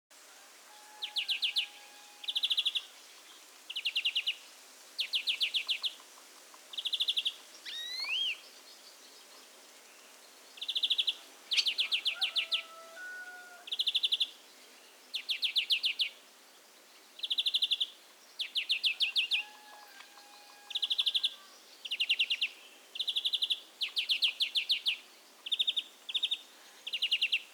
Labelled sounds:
European Greenfinch (Chloris chloris)
- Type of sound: call, song
- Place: Gmina Narewka (near Siemianówka), Powiat hajnowski, Podlaskie, Poland
- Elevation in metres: 150
- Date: 2021-07-19 04:28
- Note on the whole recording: Small farming settlement at the edge of Białowieża forest, ME 66, Tascam Dr-100 MK III. High pass filter 1000 Hz 12 dB